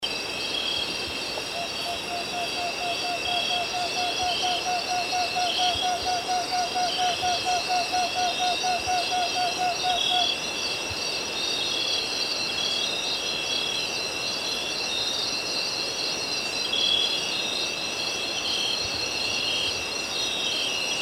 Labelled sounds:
Rufescent Screech Owl (Megascops ingens)
- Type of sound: song
- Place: Napo: km 11.6 Narupa-Loreto road, Ecuador
- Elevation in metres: 1350
- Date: 2005-03-26 22:30